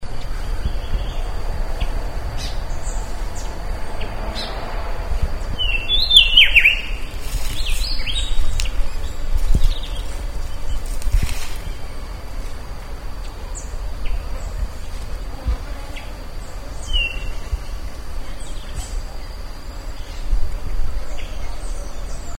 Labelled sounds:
Speckle-breasted Wren (Pheugopedius sclateri)
- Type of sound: song
- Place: Laguna de Pedro Palo, Cundinamarca, Colombia
- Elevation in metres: 2000
- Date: 2009-08-16 08:00